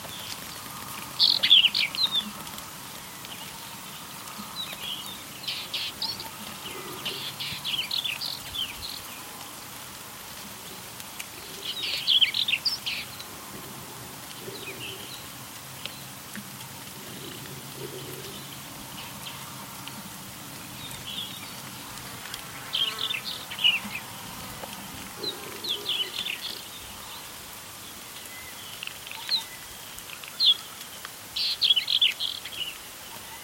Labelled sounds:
Buff-streaked Chat (Campicoloides bifasciatus)
- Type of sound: song
- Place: Grahamstown, Western District, Eastern Cape, South Africa
- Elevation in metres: 700
- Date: 2015-09-06 15:30
- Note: Bird seen calling from a rock on top of a cliff in response to playback. High pass filter used to eliminate wind noise